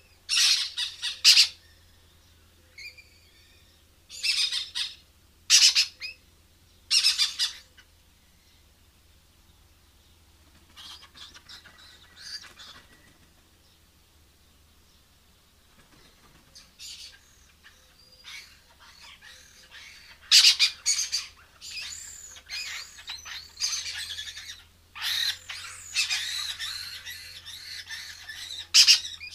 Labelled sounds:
Lesser Kestrel (Falco naumanni)